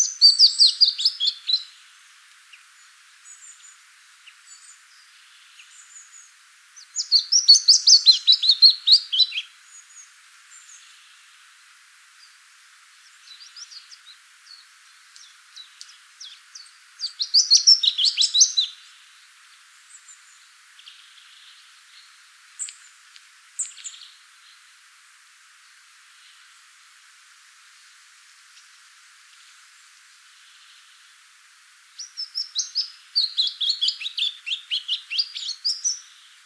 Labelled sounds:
Willow Warbler (Phylloscopus trochilus)
- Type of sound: song